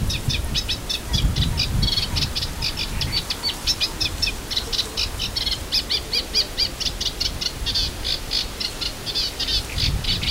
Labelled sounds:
Eurasian Reed Warbler (Acrocephalus scirpaceus)
- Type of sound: song